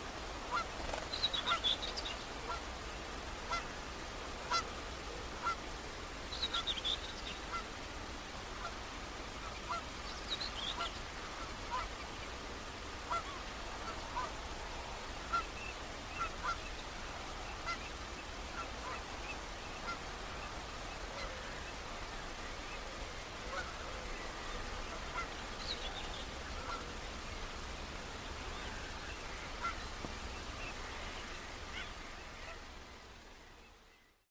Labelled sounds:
Canada Goose (Branta canadensis)
- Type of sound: call